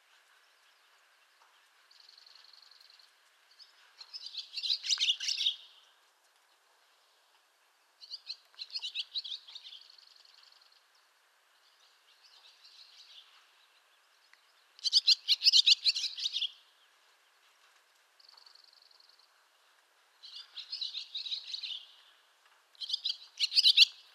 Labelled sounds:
Barn Swallow (Hirundo rustica)
- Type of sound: song